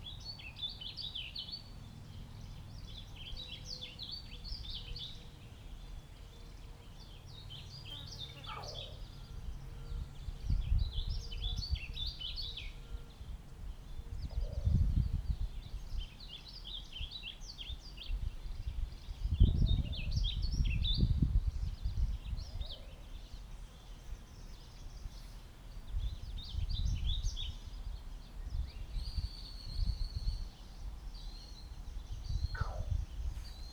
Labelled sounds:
Green Heron (Butorides virescens)
- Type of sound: song